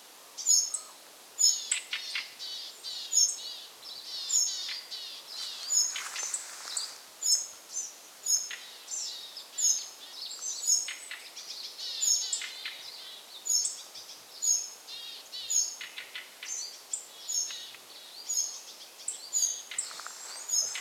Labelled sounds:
White-throated Rock Thrush (Monticola gularis)
- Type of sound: alarm call